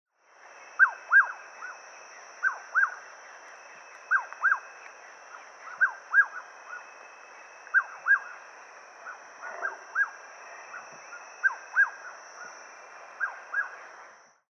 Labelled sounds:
Freckled Nightjar (Caprimulgus tristigma)
- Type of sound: song
- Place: Mutinondo Wilderness area, Northern Province, Zambia
- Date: 2016-09-13 05:00